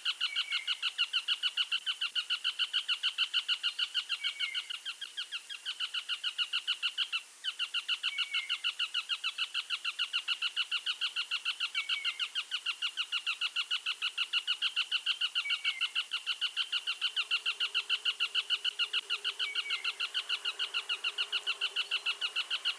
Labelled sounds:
Diademed Tapaculo (Scytalopus schulenbergi)
- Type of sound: song